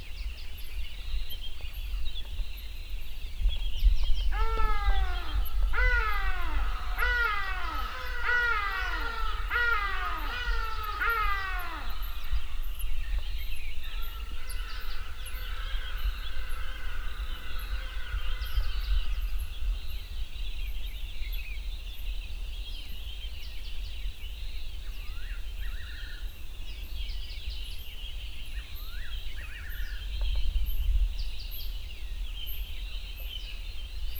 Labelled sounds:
Hadada Ibis (Bostrychia hagedash)
- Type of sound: call
- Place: Mpala Safari Lodge, South Africa
- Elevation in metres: 360
- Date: 2018-11-11 05:25